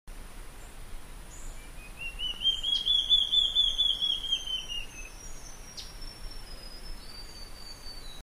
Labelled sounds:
Large-tailed Antshrike (Mackenziaena leachii)
- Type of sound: song
- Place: Barra do Monte Alegre, Chapecó, Santa Catarina, Brazil
- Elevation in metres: 385
- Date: 2008-09-30